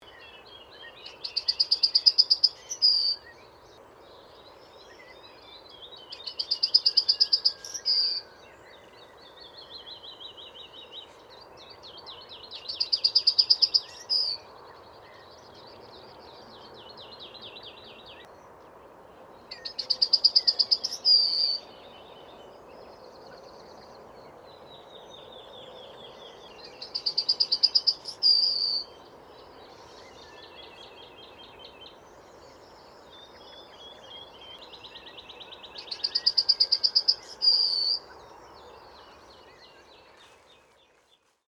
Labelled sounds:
Yellowhammer (Emberiza citrinella)
- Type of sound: song
- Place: near Mussy-la-Fosse, Côte-d'Or, Bourgogne-Franche-Comté, France
- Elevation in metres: 260
- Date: 2020-02-21 10:50